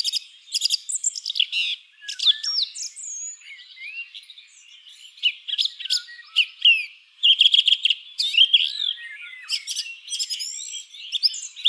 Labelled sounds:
Song Thrush (Turdus philomelos)
- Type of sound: song